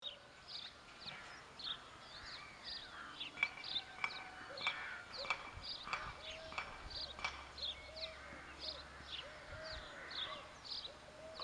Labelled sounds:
Common Starling (Sturnus vulgaris)
- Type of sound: song
- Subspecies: vulgaris
- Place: Toky, Pidvolochys'kyi district, Ternopil's'ka oblast, Ukraine
- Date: 2017-03-06 10:47